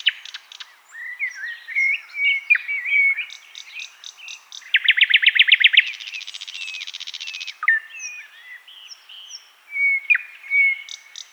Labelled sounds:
Thrush Nightingale (Luscinia luscinia)
- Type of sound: song